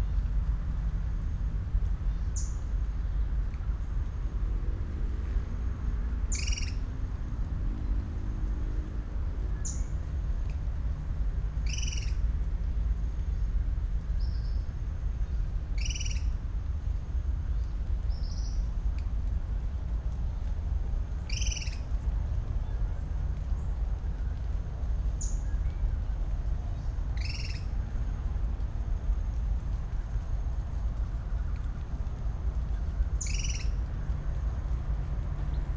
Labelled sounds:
Pale-eyed Pygmy Tyrant (Atalotriccus pilaris)
- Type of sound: song